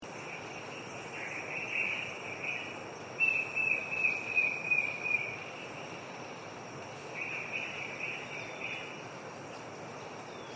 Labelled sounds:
White-shouldered Fire-eye (Pyriglena leucoptera)
- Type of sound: song
- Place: Reserva Ecológica de Guapi Açu (REGUA), RJ, Brazil
- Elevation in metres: 300
- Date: 2011-11-25 14:27